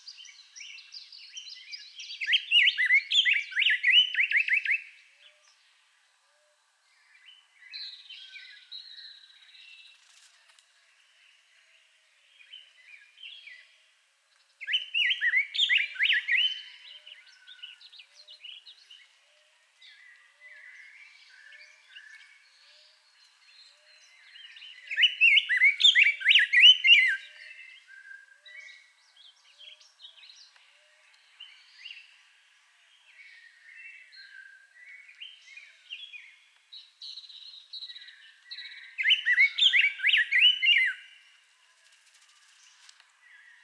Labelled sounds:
Yellow Grosbeak (Pheucticus chrysopeplus)
- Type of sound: song